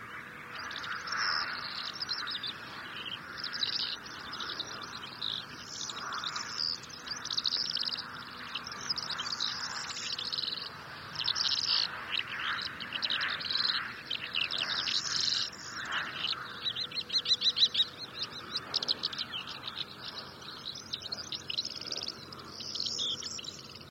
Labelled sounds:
Calandra Lark (Melanocorypha calandra)
- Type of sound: song